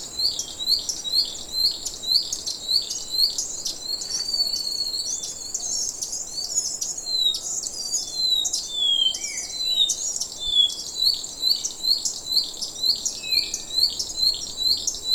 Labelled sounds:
Giant White-eye (Megazosterops palauensis)
- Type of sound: song